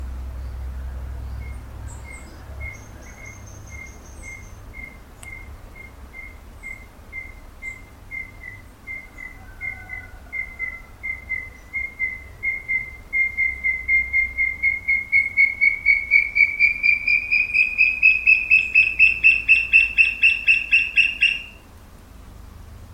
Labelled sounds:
Brown Tinamou (Crypturellus obsoletus)
- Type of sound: song
- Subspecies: obsoletus
- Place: Nova Lima, Nova Lima, Minas Gerais, Brazil
- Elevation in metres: 1100
- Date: 2015-09-03 11:32